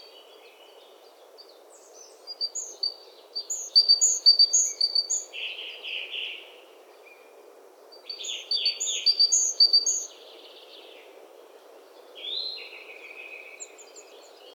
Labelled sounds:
Great Tit (Parus major)